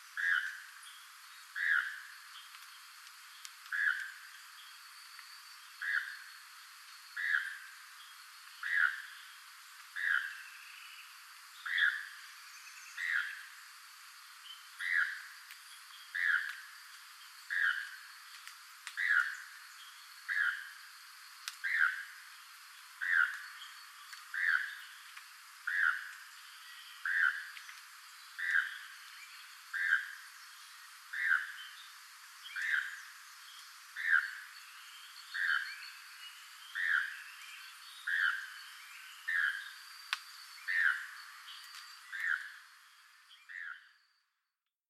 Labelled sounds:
Choco Toucan (Ramphastos brevis)
- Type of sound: song